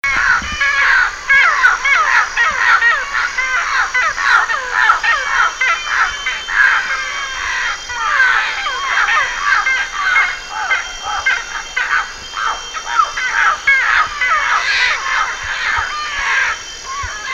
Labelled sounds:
Red-throated Caracara (Ibycter americanus)
- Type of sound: song
- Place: Pacajá, Pacajá, Pará, Brazil
- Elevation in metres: 110
- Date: 2015-01-27 08:00